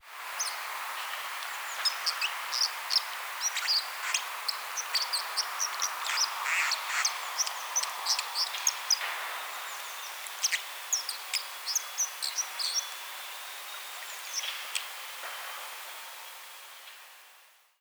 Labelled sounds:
White-throated Dipper (Cinclus cinclus)
- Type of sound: song
- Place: Enonkoski kirkonkylä, Southern Savonia, Finland
- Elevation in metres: 80
- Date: 2018-02-20 10:22